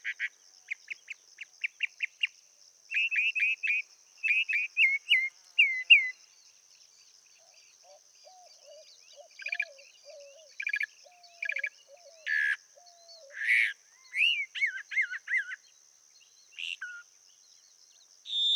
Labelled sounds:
Northern Mockingbird (Mimus polyglottos)